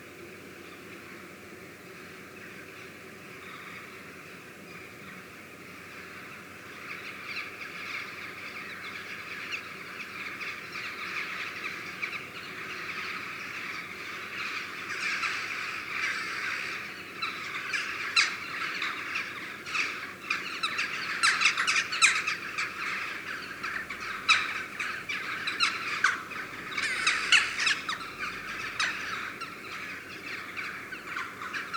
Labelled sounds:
Western Jackdaw (Coloeus monedula)
- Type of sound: flight call
- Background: Rook (Corvus frugilegus)
- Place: Mirecourt, Vosges, Grand Est, France
- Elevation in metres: 280
- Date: 2021-03-29 01:00